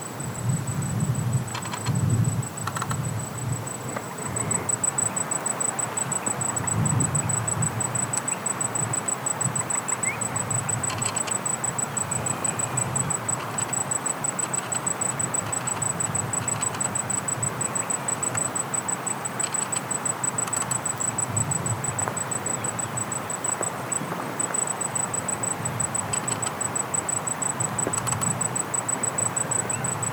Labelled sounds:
Palkachupa Cotinga (Phibalura boliviana)
- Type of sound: call